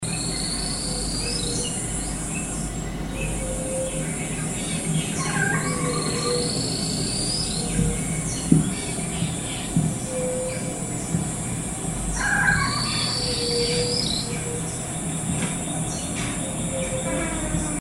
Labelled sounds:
Slender-billed Inezia (Inezia tenuirostris)
- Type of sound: song
- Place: Parque Nacional Natural Macuira, Colombia
- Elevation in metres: 500
- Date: 2005-07-05 08:00